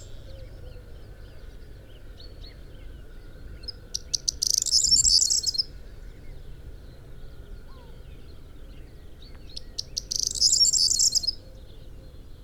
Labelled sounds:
Corn Bunting (Emberiza calandra)
- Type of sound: song